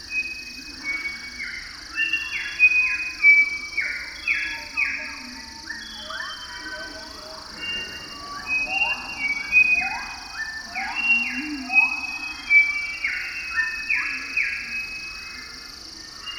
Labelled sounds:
Grey Whistler (Pachycephala simplex)
- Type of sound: song